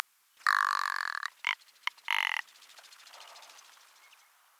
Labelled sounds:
Rock Ptarmigan (Lagopus muta)
- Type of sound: call
- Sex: male
- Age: adult
- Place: Roche Moutonnee, North Slope, Alaska, United States
- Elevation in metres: 800
- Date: 2020-05-19 07:00